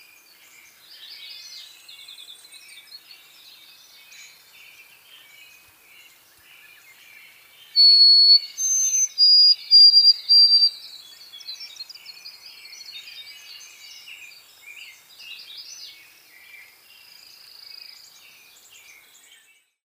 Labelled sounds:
White-throated Sparrow (Zonotrichia albicollis)
- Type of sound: song